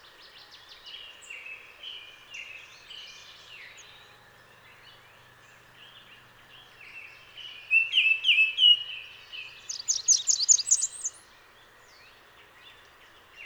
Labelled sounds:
Blackburnian Warbler (Setophaga fusca)